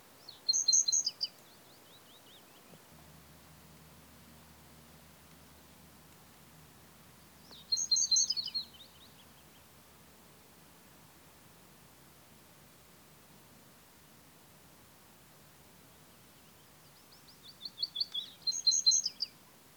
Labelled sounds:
Common Reed Bunting (Emberiza schoeniclus)
- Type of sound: song